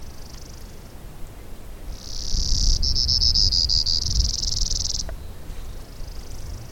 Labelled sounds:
Brewer's Sparrow (Spizella breweri)
- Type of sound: song
- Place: North Cobble, Shasta County, California, United States
- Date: 2010-05-18 09:45
- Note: Habitat: Jeffery Pine Plantation, with low shrubby understory